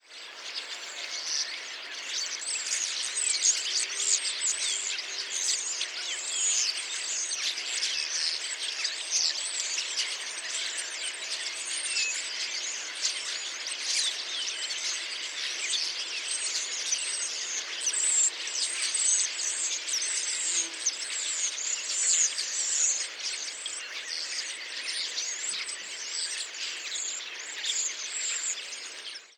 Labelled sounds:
Common Starling (Sturnus vulgaris)
- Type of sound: call
- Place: Umeå stad, Västerbottens län, Sweden
- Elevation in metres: 10
- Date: 2018-08-07 09:00
- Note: Big gathering of birds perched in a birch tree